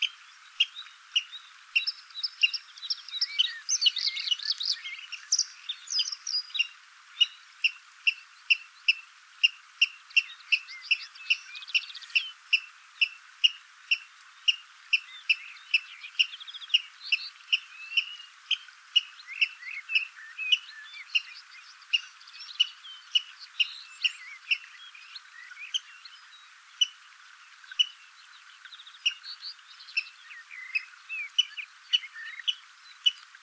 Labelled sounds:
Water Rail (Rallus aquaticus)
- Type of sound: song